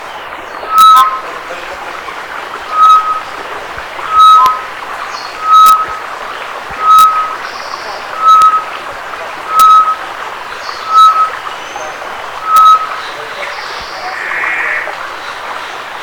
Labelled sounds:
Tropical Boubou (Laniarius major)
- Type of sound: song
- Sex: male
- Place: Naro Moru River Lodge, Kenya
- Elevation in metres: 1965
- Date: 2000-07-13
- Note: River in background